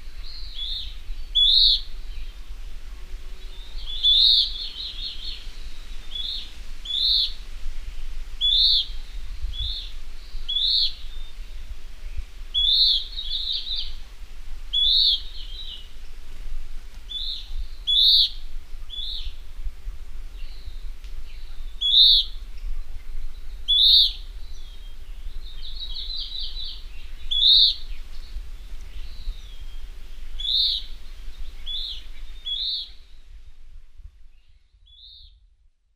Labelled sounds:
Western Wood Pewee (Contopus sordidulus)
- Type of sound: call